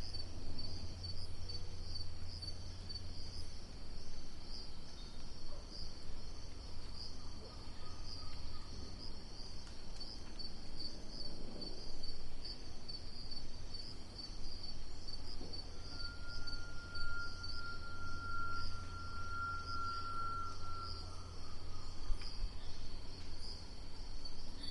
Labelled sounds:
Brazilian Tinamou (Crypturellus strigulosus)
- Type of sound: song